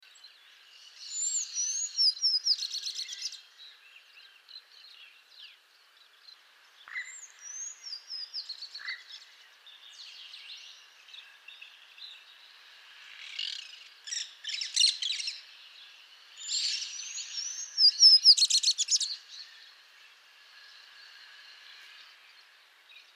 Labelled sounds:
Sayaca Tanager (Thraupis sayaca)
- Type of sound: song
- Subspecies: obscura
- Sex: male
- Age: adult
- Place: Reserva Paraba Frente Roja (Armonia), Departamento de Cochabamba, Bolivia
- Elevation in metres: 1500
- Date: 2021-11-22 06:01
- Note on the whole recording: one song; interval altered at 0:06 for three more songs from a minute later, the last only the first few notes; another song added at 1:35; interval shortened at 1:40, not necessarily the same bird